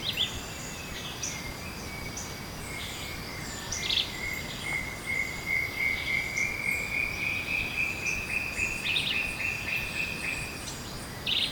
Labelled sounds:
Brown Tinamou (Crypturellus obsoletus)
- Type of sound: song
- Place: PP Urugua-i, Misiones, Argentina
- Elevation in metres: 320
- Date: 2018-12-02 10:00